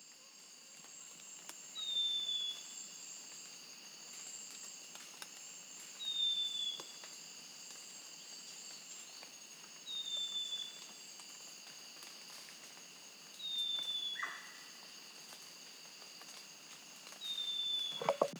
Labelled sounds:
Collared Gnatwren (Microbates collaris)
- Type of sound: song
- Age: adult
- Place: Saül, French Guiana
- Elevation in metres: 220
- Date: 2023-05-27